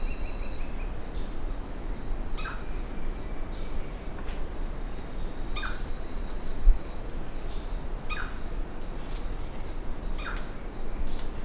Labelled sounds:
Stresemann's Bristlefront (Merulaxis stresemanni)
- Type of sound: call
- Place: Macarani, Bahia, Brazil
- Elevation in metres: 320
- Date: 2016-09-21 17:30